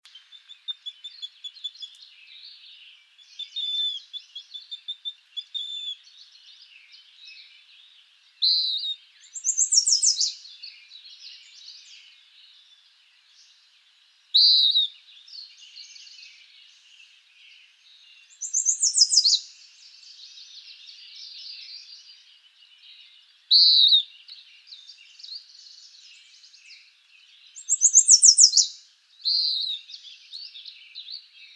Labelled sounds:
Western Wood Pewee (Contopus sordidulus)
- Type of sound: call, song
- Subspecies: veliei
- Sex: male
- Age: adult
- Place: Lower Penstemon CG, South Hills, Idaho, United States
- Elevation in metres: 2000
- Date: 2018-06-14 05:16
- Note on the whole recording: starts with high, piping interaction calls, then regular day song; interval shortened at 1:03, after which interaction calls of more aggressive sort